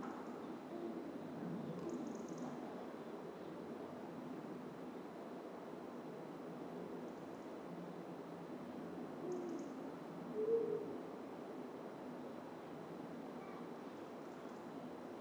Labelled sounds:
Eurasian Eagle-Owl (Bubo bubo)